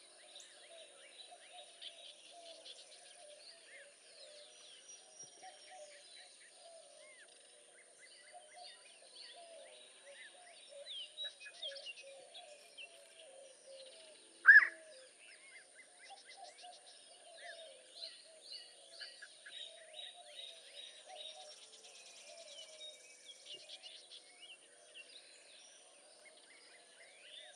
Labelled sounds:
Elegant Quail (Callipepla douglasii)